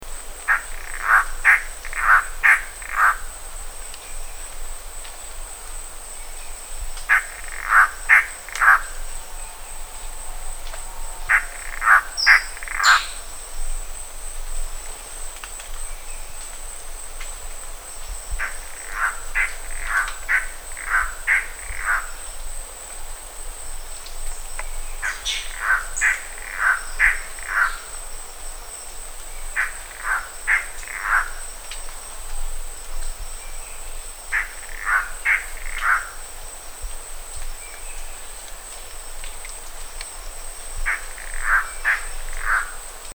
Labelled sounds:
Grey Antbird (Cercomacra cinerascens)
- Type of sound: song
- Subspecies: iterata
- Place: Porto Velho, Rondônia, Brazil
- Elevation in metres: 100
- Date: 2015-11-08 09:00